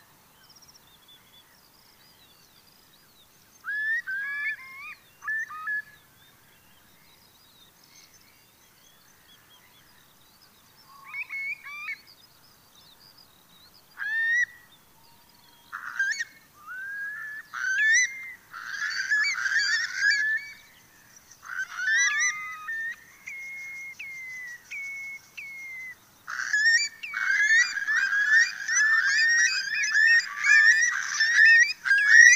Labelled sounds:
Eurasian Curlew (Numenius arquata)
- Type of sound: nocturnal flight call